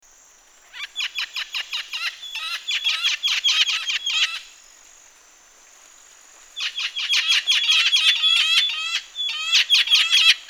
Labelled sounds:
Red-fan Parrot (Deroptyus accipitrinus)
- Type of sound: call
- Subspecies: accipitrinus
- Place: Mitu, Vaupes, Colombia
- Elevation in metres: 190
- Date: 2011-06-10 11:00
- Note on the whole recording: natural vocalization; calls from a flock of six birds